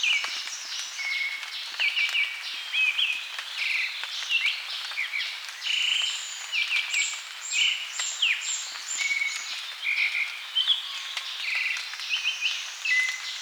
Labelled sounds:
Chestnut-bellied Thrush (Turdus fulviventris)
- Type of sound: song